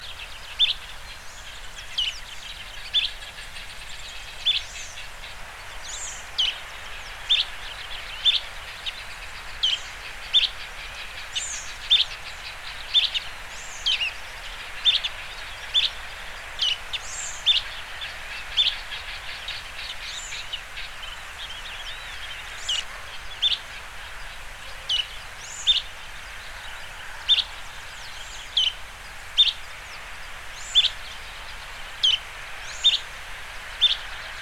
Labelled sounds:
Bran-colored Flycatcher (Myiophobus fasciatus)
- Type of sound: dawn song
- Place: Arraial do Cabo, Rio de Janeiro, Brazil
- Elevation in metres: 0
- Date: 2004-07-27 07:15
- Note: ID certainty 100%. (Archiv. tape 324 side B track 25 seq. B)